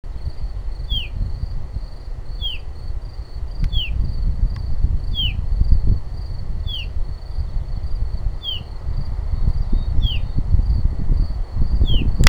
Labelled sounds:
Common Chaffinch (Fringilla coelebs)
- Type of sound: call
- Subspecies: solomkoi
- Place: Donske, Ukraine
- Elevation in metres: 280
- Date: 2018-05-27 19:00
- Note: forest-belts of Austrian Pine